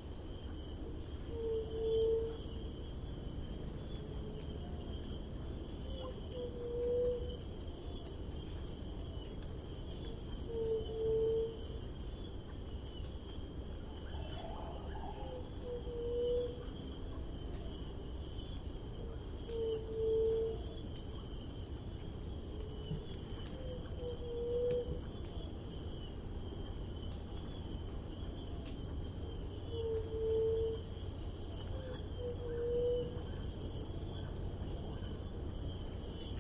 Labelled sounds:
White-tipped Dove (Leptotila verreauxi)
- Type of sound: song